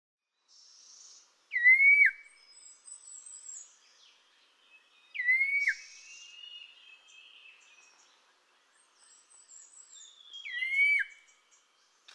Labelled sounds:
Chestnut-crowned Laughingthrush (Trochalopteron erythrocephalum)
- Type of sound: song
- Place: Eagle Nest, Bompu camp area, Arrunachal Pradesh, India
- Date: 2018-04-01 09:30